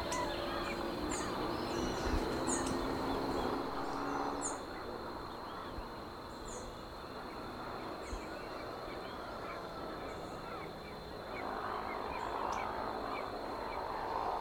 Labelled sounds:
Cinereous Tyrant (Knipolegus striaticeps)
- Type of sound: song